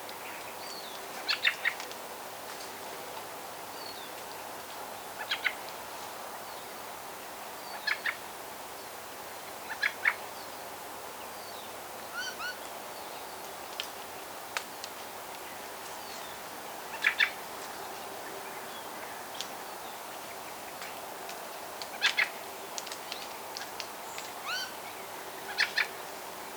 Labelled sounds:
Fieldfare (Turdus pilaris)
- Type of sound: call
- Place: Quadern, Thüringen, Vorarlberg, Austria
- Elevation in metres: 700
- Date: 2021-03-19 09:30
- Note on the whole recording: a flock of about 5 Fieldfares and 1 Ring Ouzal, before flying away at last (have seen that), for me Ring Ouzal at (1:21) and (1:45), fields with scattered trees/groves, from recording unattended for some minutes